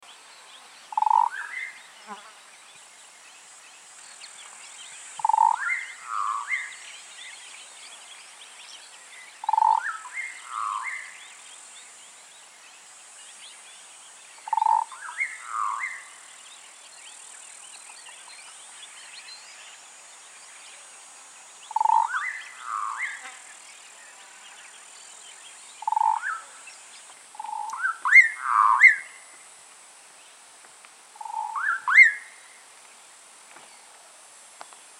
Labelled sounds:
Slate-colored Boubou (Laniarius funebris)
- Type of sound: call
- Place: Tarangire National Park, Tanzania
- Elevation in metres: 1200
- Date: 2017-10-29 15:07